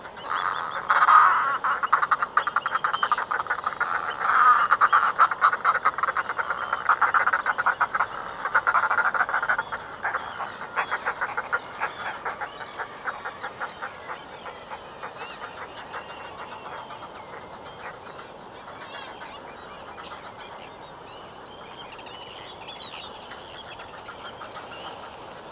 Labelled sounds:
Northern Fulmar (Fulmarus glacialis)
- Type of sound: call
- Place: Arnarstapi, Western Region, Iceland
- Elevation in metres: 10
- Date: 2018-07-14 11:00